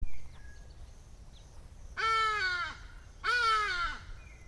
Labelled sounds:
Hadada Ibis (Bostrychia hagedash)
- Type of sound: call
- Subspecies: brevirostris
- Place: Maruri, Nairobi, Kenya
- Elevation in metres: 1800
- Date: 2008-04-29 18:02